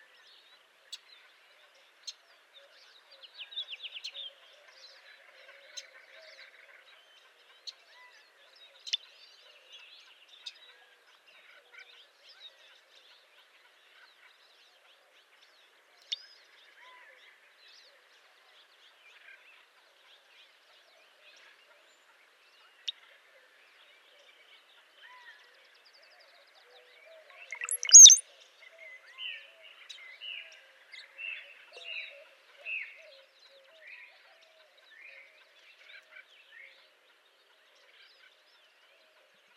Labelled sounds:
Brown-headed Cowbird (Molothrus ater)